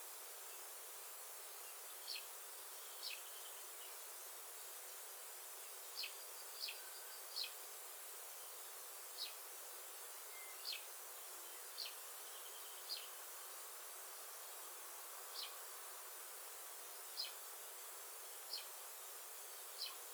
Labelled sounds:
Eurasian Tree Sparrow (Passer montanus)